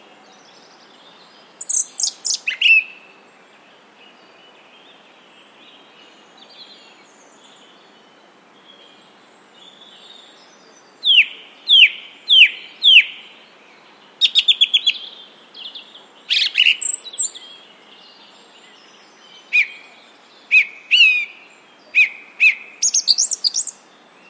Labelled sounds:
Song Thrush (Turdus philomelos)
- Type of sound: song